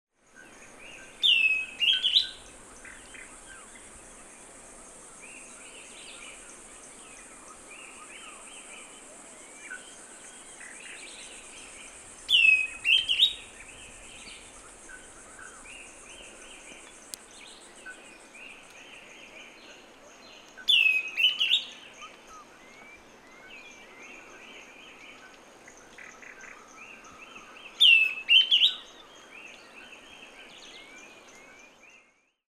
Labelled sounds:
Greenish Schiffornis (Schiffornis virescens)
- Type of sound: song
- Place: Salesópolis, São Paulo, Brazil
- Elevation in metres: 1200
- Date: 2016-10-31 09:00